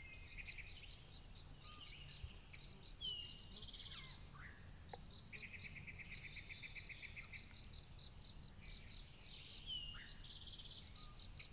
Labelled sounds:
Blue-winged Warbler (Vermivora cyanoptera)
- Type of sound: song